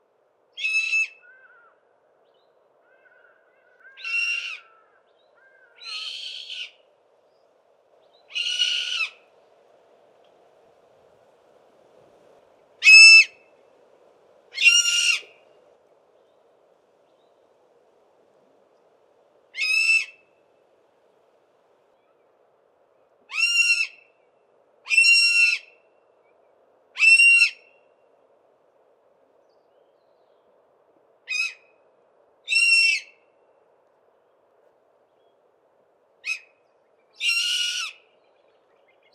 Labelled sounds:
Long-crested Eagle (Lophaetus occipitalis)
- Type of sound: call
- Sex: male
- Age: adult
- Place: Makana Local Municipality (near Makhanda), Western District, Eastern Cape, South Africa
- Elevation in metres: 420
- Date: 2022-05-08 07:00
- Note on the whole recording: Long-crested Eagle male seen calling continuously for over an hour from the top of a tree adjacent to a stream. The mate was nearby but never called. Recorded in winter on a warm, calm morning